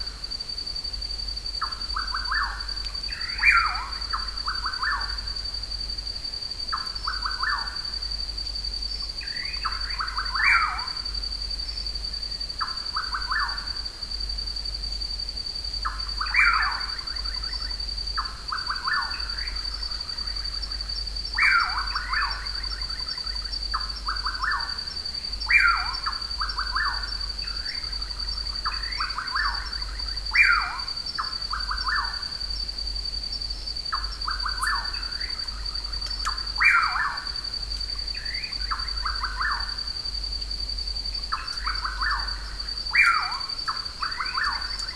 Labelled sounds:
Pauraque (Nyctidromus albicollis)
- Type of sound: song